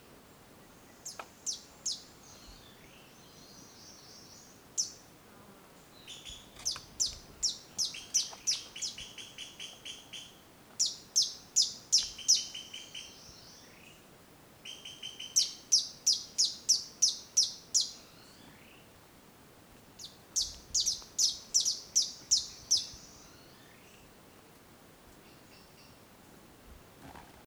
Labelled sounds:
Brown Violetear (Colibri delphinae)
- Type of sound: song